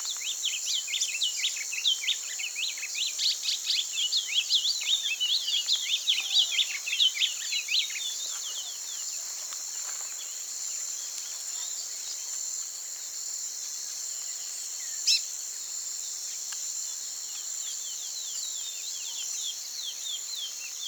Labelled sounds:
Caqueta Seedeater (Sporophila murallae)